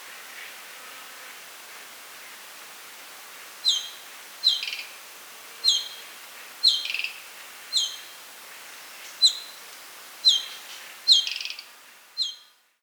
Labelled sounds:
Mugimaki Flycatcher (Ficedula mugimaki)
- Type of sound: call